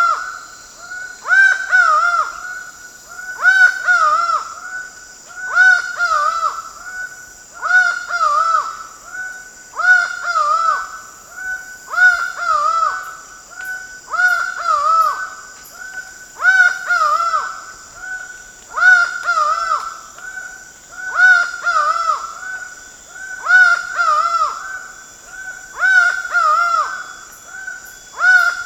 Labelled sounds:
Laughing Falcon (Herpetotheres cachinnans)
- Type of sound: song?